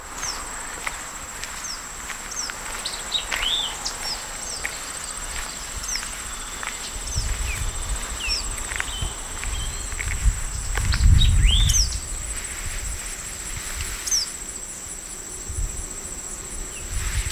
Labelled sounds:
White-eyed Vireo (Vireo griseus)
- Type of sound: song
- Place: Berkeley Township, Ocean County, New Jersey, United States
- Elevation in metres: 0
- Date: 2019-08-12 10:00